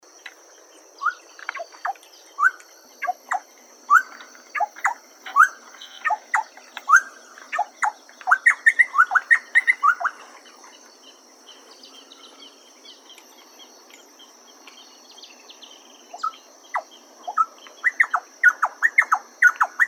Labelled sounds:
Bicolored Wren (Campylorhynchus griseus)
- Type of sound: song
- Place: Piscicola NY, Colombia
- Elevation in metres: 900
- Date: 2020-09-13 08:00